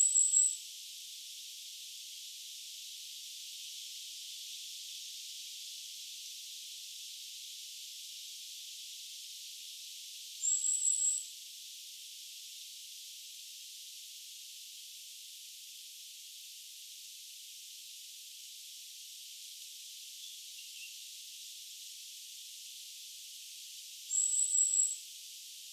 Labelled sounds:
Goldcrest (Regulus regulus)
- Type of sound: call